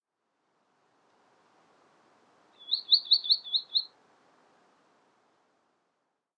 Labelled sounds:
Green Sandpiper (Tringa ochropus)
- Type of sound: flight call
- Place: Arnhem, Arnhem, Gelderland, Netherlands
- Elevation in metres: 10
- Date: 2018-04-10 23:31